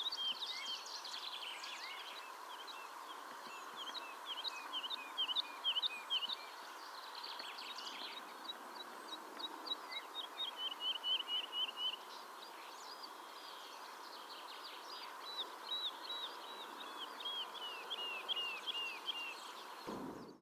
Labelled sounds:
Woodlark (Lullula arborea)
- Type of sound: song